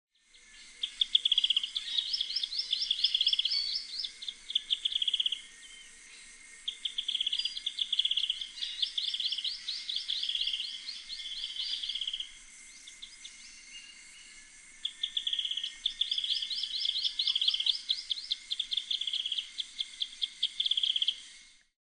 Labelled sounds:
Black-capped Apalis (Apalis nigriceps)
- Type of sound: song
- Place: Atewa Range, Sagyimase, Ghana
- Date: 2022-03-11 10:30